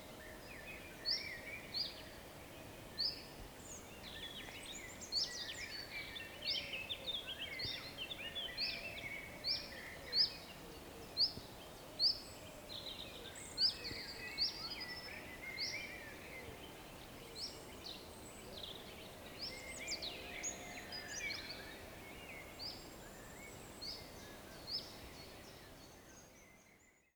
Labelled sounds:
Common Chiffchaff (Phylloscopus collybita)